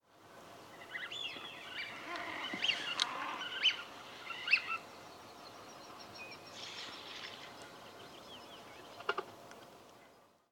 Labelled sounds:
Eurasian Wigeon (Mareca penelope)
- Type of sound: flight call
- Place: Ammarnas, Swedish Lapland, Sweden
- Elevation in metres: 420
- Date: 2020-05-31 20:30